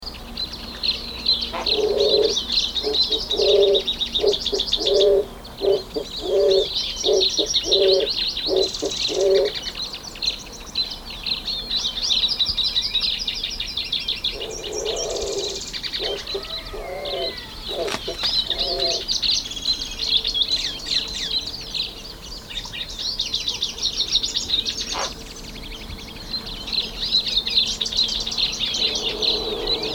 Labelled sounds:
Spot-winged Pigeon (Patagioenas maculosa)
- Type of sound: song
- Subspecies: albipennis
- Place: Oruro Department, Cercado, Departamento de Oruro, Bolivia
- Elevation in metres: 3700
- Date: 2019-03-13 06:20